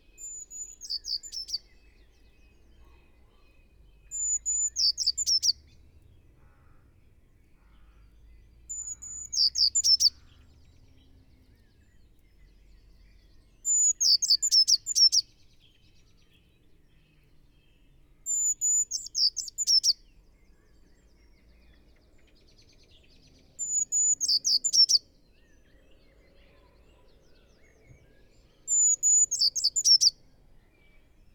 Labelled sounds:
Eurasian Blue Tit (Cyanistes caeruleus)
- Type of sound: call